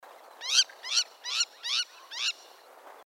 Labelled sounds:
Spot-breasted Lapwing (Vanellus melanocephalus)
- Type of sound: call
- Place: Bale, Oromia, Ethiopia
- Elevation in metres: 3100
- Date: 2015-01-12 13:13
- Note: Single bird flying overhead